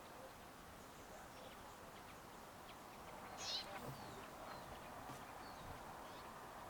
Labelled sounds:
Brambling (Fringilla montifringilla)
- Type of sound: call
- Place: Texel - Bosrandweg, Netherlands
- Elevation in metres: 5
- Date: 2010-10-17 10:00
- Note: flightcall